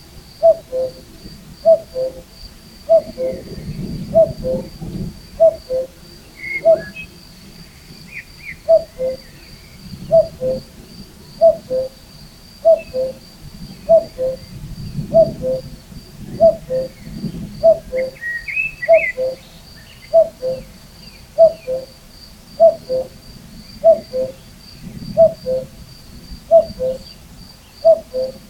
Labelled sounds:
Common Cuckoo (Cuculus canorus)
- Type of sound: song